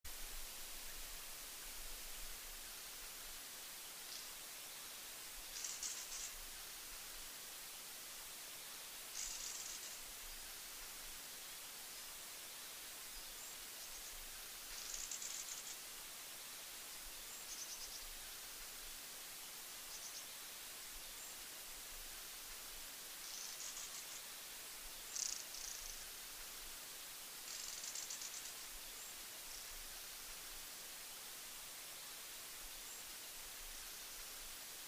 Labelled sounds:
Mistle Thrush (Turdus viscivorus)
- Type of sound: call, flight call, song
- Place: cortijo los quejigares, sierra de las nieves, málaga, andalucía, Spain
- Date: 2016-01-13